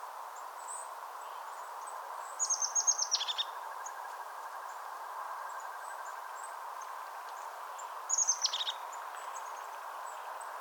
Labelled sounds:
European Crested Tit (Lophophanes cristatus)
- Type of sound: call